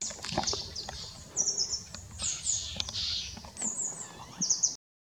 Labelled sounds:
Algerian Nuthatch (Sitta ledanti)
- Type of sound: call
- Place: Bouafrane, Jijel Province, Algeria
- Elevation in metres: 950
- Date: 2018-10-06 07:30